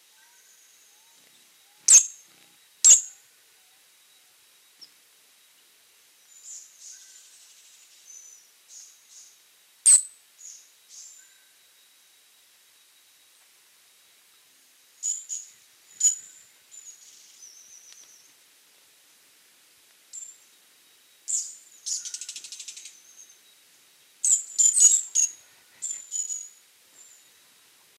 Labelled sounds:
Green-backed Firecrown (Sephanoides sephaniodes)